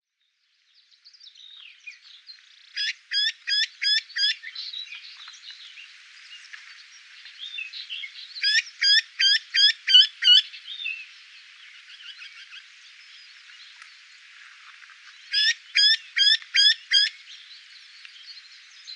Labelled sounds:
Red-throated Wryneck (Jynx ruficollis)
- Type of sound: song
- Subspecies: ruficollis
- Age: adult
- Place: Mkhomazi Wilderness area (near Mqatsheni), Harry Gwala District Municipality, KwaZulu-Natal, South Africa
- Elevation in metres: 1800
- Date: 2022-12-09 08:21